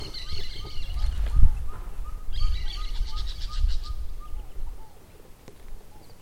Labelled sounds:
Ferruginous Pygmy Owl (Glaucidium brasilianum)
- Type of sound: song
- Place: Aparta hotel el Oasis, Taganga, Santa Marta, Magdalena, Colombia
- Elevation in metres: 70
- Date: 2017-01-05 08:00
- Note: One individual was heard on forest edge dry forest. Earlier was observed one adult male near (200 meters), perhaps It corresponds to the individual which was singing. Recordig distance was 10 meters. The cut was edited and amplified ( 4 db)